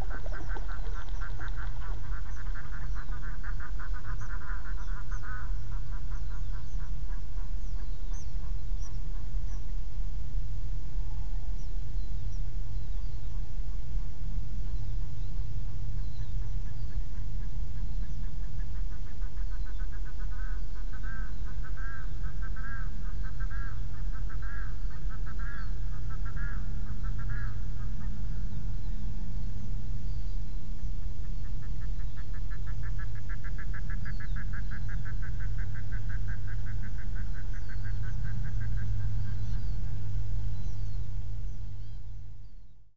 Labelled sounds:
Red-throated Loon (Gavia stellata)